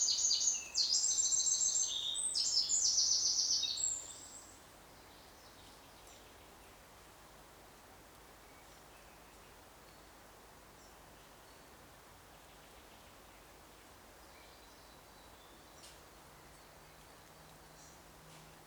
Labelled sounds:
Eurasian Wren (Troglodytes troglodytes)
- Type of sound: song